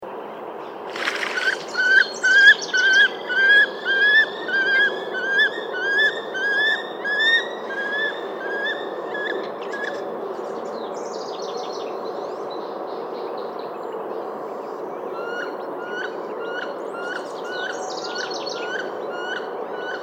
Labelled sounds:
Wood Duck (Aix sponsa)
- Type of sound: alarm call
- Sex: female, male
- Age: adult
- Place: Cosumnes River Preserve, Sacramento County, California, United States
- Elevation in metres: 10
- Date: 2022-05-12 07:03
- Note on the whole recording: flushed male and female WODU, female gave alarm call, then both landed across the river and the female continued to call